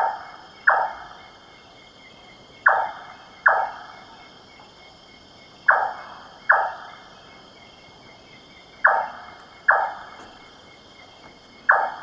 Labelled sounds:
Large-tailed Nightjar (Caprimulgus macrurus)
- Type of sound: song